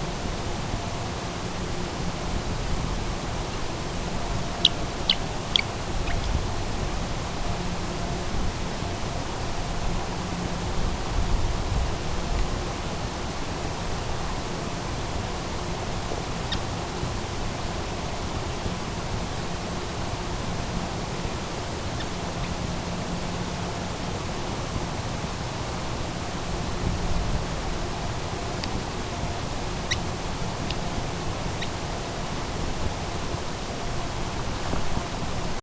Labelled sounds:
Snow Mountain Robin (Petroica archboldi)